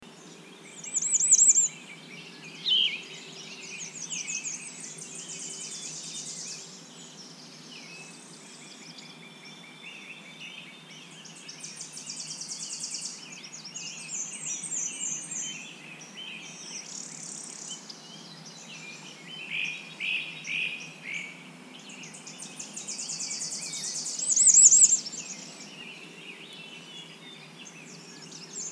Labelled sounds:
Bay-breasted Warbler (Setophaga castanea)
- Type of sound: flight call, song
- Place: Elsen's Hill, DuPage County, Illinois, United States
- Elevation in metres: 240
- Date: 2017-05-11 07:48
- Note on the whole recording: Flight call at 1:05